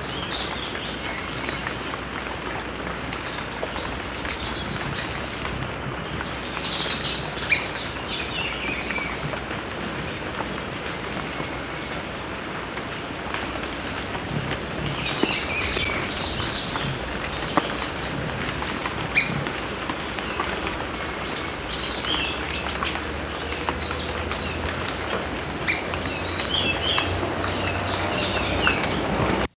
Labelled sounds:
Sulphur-bellied Tyrannulet (Mecocerculus minor)